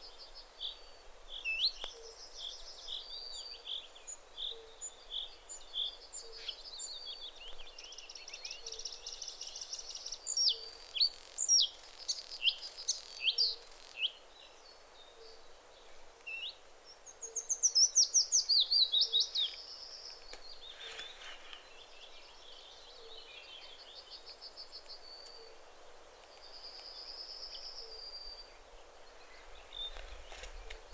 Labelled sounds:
Bluethroat (Luscinia svecica)
- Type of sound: song